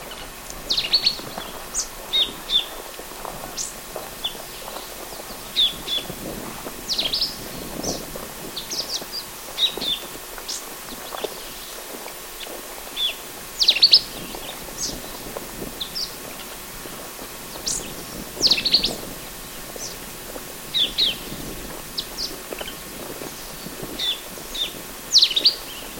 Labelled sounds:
Indian Robin (Copsychus fulicatus)
- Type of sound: song
- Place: Bhuj, Kutch, Gujarat, India
- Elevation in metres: 110
- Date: 2016-01-20 17:00